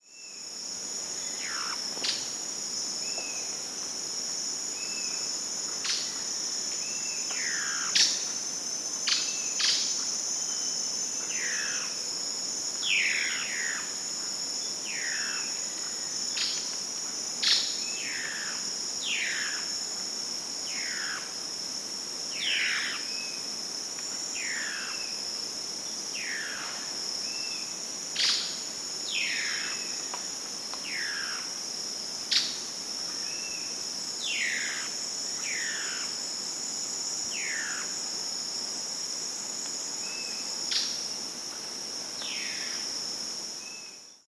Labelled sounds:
Rufous-throated Antbird (Gymnopithys rufigula)
- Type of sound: call
- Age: adult
- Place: Cabo Frio camp -- Biological Dynamics of Forest Fragments Project, Brazil
- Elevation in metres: 130
- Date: 2018-07-01 06:54